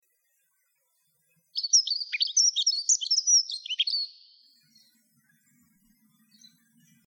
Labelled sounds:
Dunnock (Prunella modularis)
- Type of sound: song
- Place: Sjulsbergets Naturreservat, Sweden
- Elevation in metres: 550
- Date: 2020-07-15 07:00